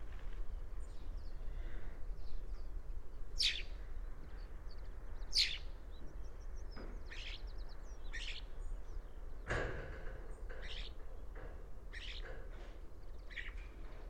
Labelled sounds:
Common Starling (Sturnus vulgaris)